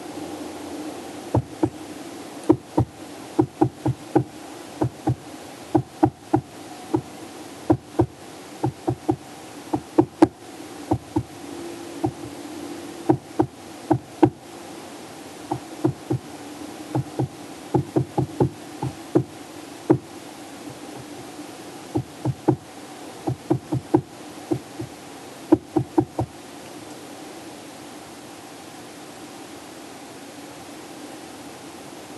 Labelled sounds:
Black Woodpecker (Dryocopus martius)
- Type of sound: drumming